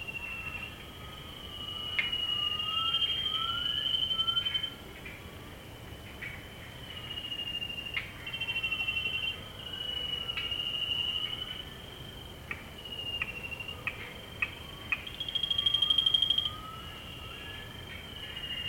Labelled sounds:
Band-tailed Guan (Penelope argyrotis)
- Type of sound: song